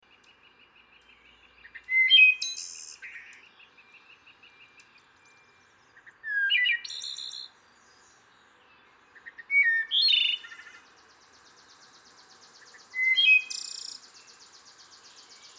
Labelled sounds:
Wood Thrush (Hylocichla mustelina)
- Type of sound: song
- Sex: male
- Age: adult
- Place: Hudson (near Nashua), Hillsborough County, New Hampshire, United States
- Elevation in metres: 70
- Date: 2020-05-21 07:30